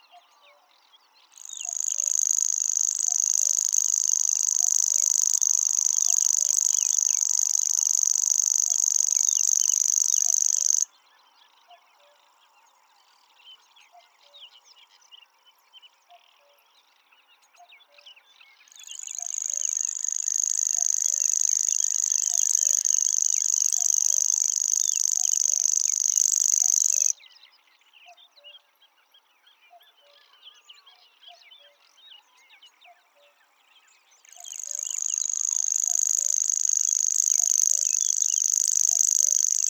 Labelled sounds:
Common Grasshopper Warbler (Locustella naevia)
- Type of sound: song